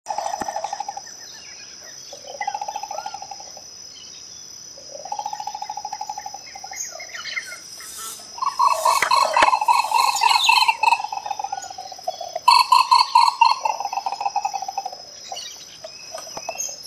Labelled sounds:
Green Ibis (Mesembrinibis cayennensis)
- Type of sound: song
- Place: Piscicultura - Goiânia, Goiânia, Goiás, Brazil
- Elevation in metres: 700
- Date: 2017-12-19 08:00